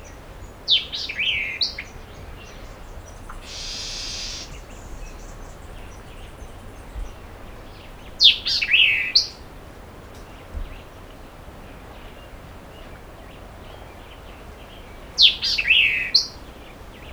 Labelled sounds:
Thick-billed Vireo (Vireo crassirostris)
- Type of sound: song, quiet calls
- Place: Andros, Bahamas
- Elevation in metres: 10
- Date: 2010-04-25 09:30